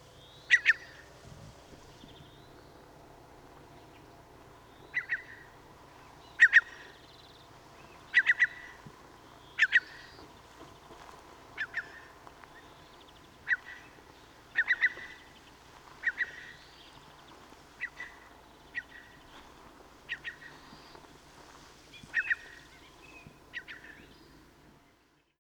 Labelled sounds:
Eurasian Curlew (Numenius arquata)
- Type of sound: alarm call